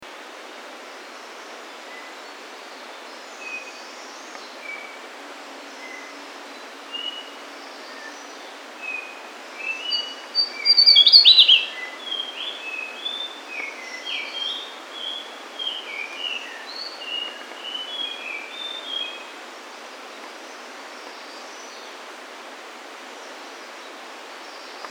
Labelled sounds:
White-browed Shortwing (Brachypteryx montana)
- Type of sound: song
- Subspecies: montana
- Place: Gunung Gede National Park, Java, Indonesia
- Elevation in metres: 1800
- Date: 2013-11-05 10:00
- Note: Javan Tesia in the middle "spoils" the recording a bit